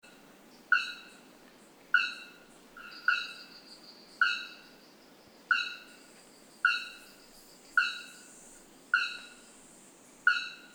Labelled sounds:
Bearded Bellbird (Procnias averano)
- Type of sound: canto
- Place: Serra da Aratanha, Pacatuba-CE, Ceará, Brazil
- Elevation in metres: 735
- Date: 2016-03-18 16:35
- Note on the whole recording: habitat:Mata Úmida; recorder:Sony PCM-M10; microphone:Sennheiser ME-066; volume setting:4.; weather:Ensolarado